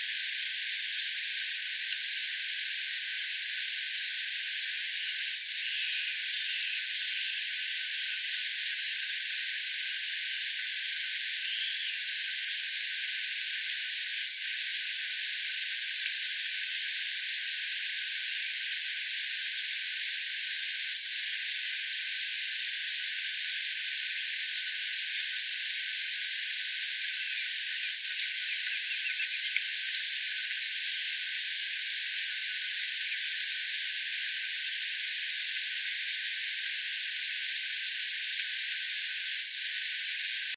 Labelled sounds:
Burnished-buff Tanager (Stilpnia cayana)
- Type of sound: call